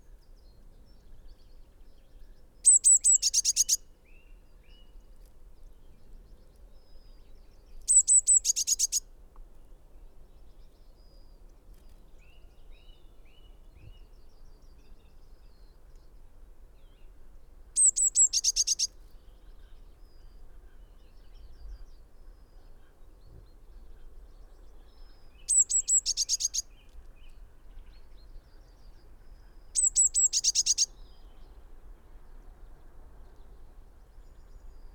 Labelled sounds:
Eurasian Blue Tit (Cyanistes caeruleus)
- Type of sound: song